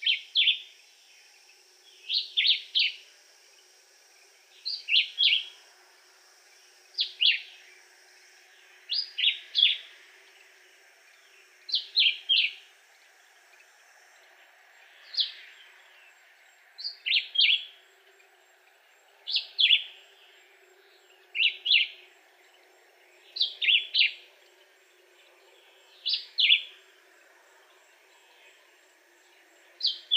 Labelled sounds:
Black-whiskered Vireo (Vireo altiloquus)
- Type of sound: song